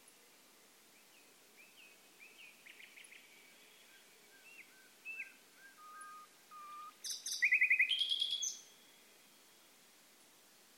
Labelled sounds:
Common Nightingale (Luscinia megarhynchos)
- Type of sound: song